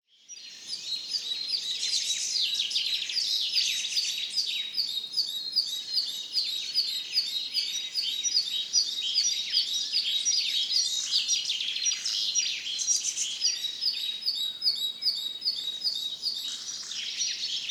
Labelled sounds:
Great Tit (Parus major)
- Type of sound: song
- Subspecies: intermedius
- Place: Darkesh, Maneh Va Samalqan, North Khorasan Province, Iran
- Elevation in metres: 1600
- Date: 2022-04-29 18:45